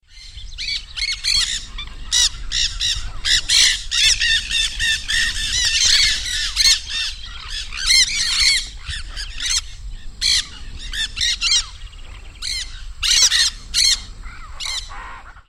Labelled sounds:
Nanday Parakeet (Aratinga nenday)
- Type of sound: call, song
- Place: Miranda, Mato Grosso do Sul, Brazil
- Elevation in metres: 130
- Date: 2005-06-01 11:00
- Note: Several individuals of small flock foraging on the natural grass